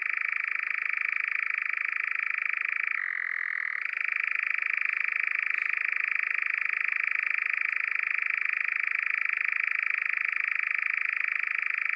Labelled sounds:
European Nightjar (Caprimulgus europaeus)
- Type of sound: song